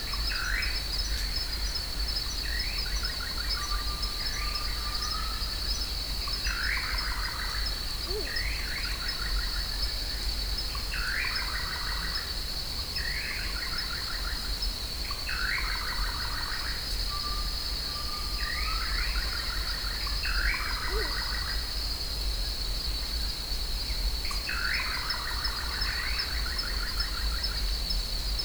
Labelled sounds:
Black-banded Owl (Strix huhula)
- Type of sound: song